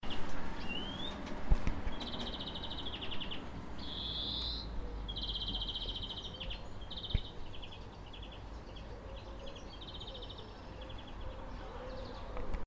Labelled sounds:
European Greenfinch (Chloris chloris)
- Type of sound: song
- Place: Tarragonès (near Cambrils), Tarragona, Catalunya, Spain
- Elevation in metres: 30
- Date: 2020-05-23 08:00